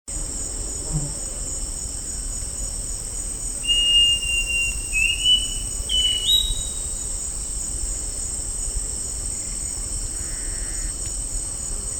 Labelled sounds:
Brown-winged Schiffornis (Schiffornis turdina)
- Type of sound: song
- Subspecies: amazonum
- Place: Sucumbios: Palma Roja, Reserva de Producción de Fauna Cuyabeno, 250 m, Ecuador
- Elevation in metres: 240
- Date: 2022-08-17 09:29